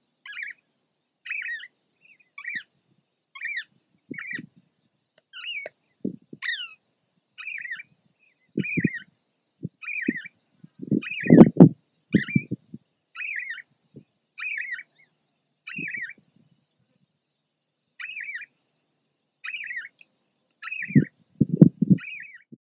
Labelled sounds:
Grey Hypocolius (Hypocolius ampelinus)
- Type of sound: call